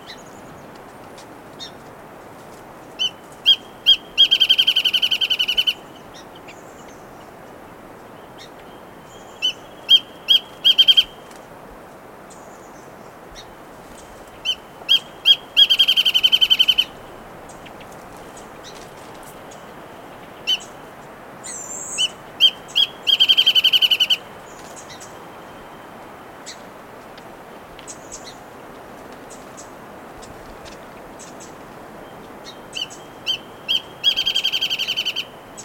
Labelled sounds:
Wrentit (Chamaea fasciata)
- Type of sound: call